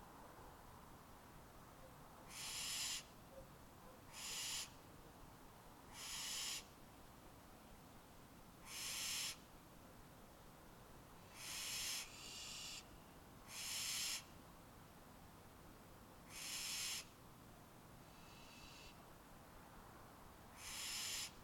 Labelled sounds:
Western Barn Owl (Tyto alba)